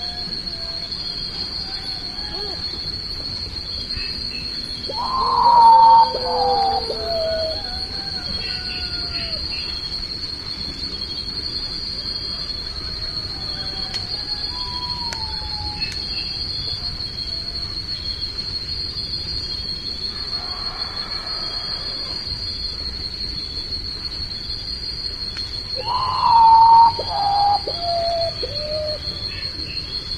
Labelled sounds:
Common Potoo (Nyctibius griseus)
- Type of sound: song